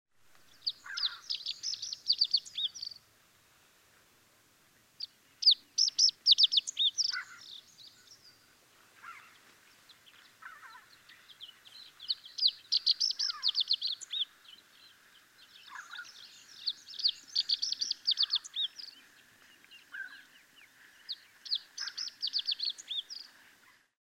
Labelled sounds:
Tibetan Bunting (Emberiza koslowi)